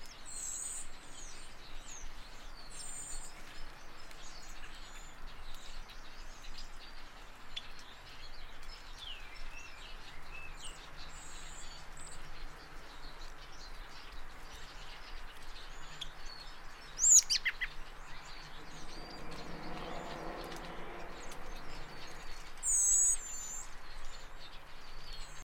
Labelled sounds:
Spotted Towhee (Pipilo maculatus)
- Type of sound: call